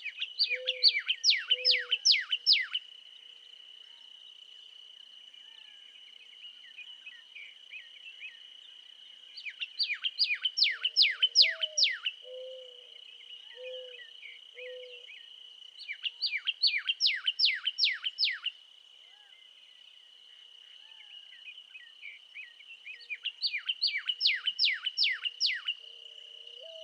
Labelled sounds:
Pyrrhuloxia (Cardinalis sinuatus)
- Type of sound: song